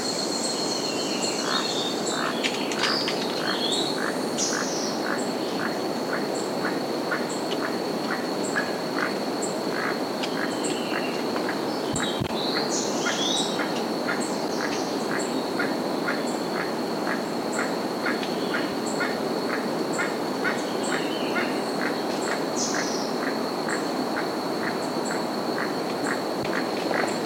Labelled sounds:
Crimson-rumped Toucanet (Aulacorhynchus haematopygus)
- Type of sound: song
- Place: PNN Picachos, San vicente del Caguán, Caquetá, Colombia
- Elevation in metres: 1300